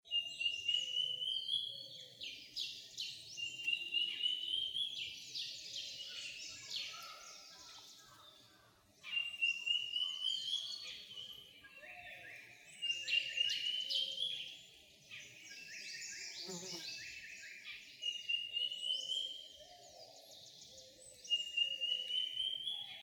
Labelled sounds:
Square-tailed Drongo-Cuckoo (Surniculus lugubris)
- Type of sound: song
- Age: adult, uncertain
- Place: Karwapani-Asarori Fireline, Dehradun, Uttarakhand, India
- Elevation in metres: 650
- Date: 2022-04-16 08:00
- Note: Birds was 10-12m high on a Shorea robusta tree on the edge of a clearing in a mixed forest. Warm, sunny morning